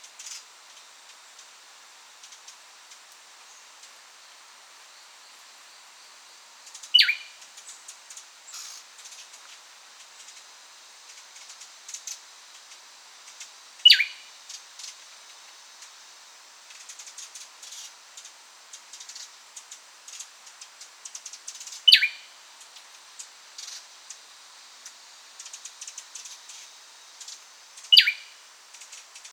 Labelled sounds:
Riverside Wren (Cantorchilus semibadius)